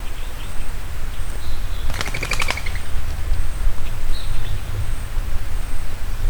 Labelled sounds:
Madagascar Green Pigeon (Treron australis)
- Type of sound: wing noise
- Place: Northeast Montagne des Français, Madagascar
- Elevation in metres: 140
- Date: 2021-06-21 11:00